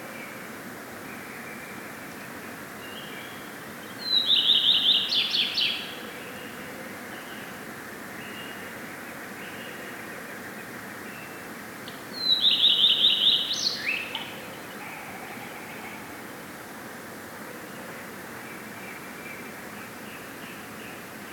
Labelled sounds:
Common Redstart (Phoenicurus phoenicurus)
- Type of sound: song